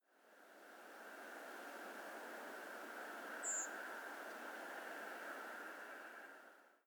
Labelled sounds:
Redwing (Turdus iliacus)
- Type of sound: nocturnal flight call
- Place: Tychy Hetmańska (near Tychy), Tychy, śląskie, Poland
- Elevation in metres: 260
- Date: 2020-10-28 20:56
- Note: Nocturnal recording in the city, high pass filter 300 Hz 48 dB, ZOOm H1n